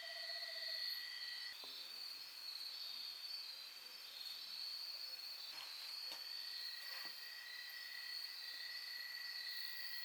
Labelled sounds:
Middle American Screech Owl (Megascops guatemalae)
- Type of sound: song